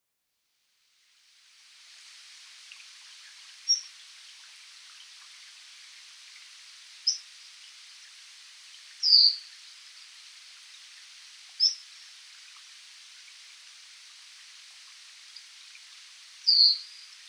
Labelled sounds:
Blue Whistling Thrush (Myophonus caeruleus)
- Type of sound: call
- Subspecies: temminckii
- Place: Zhabagly, South Kazakhstan, Kazakhstan
- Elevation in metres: 1360
- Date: 2013-07-26 18:00